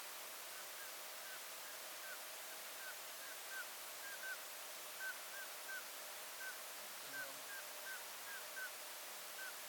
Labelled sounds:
Common Scoter (Melanitta nigra)
- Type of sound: nocturnal flight call
- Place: Augan, Morbihan, Bretagne, France
- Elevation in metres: 90
- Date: 2020-04-02 23:00